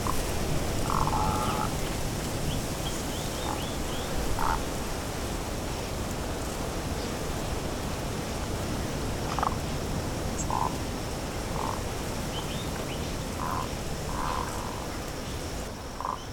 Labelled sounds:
Great Egret (Ardea alba)
- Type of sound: alarm call
- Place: Nanzhila plains, Kafue National Park, Southern Province, Zambia
- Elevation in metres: 1000
- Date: 2022-05-15 10:30
- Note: Several egrets fishing in a large pool reacting to the presence of an immature Martial Eagle